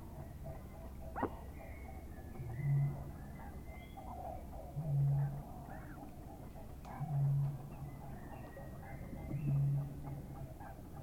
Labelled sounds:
Eurasian Bittern (Botaurus stellaris)
- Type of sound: song